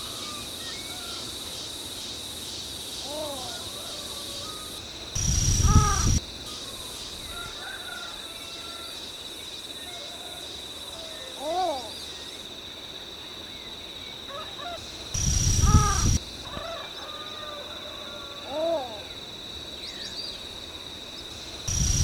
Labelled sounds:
Least Bittern (Ixobrychus exilis)
- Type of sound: call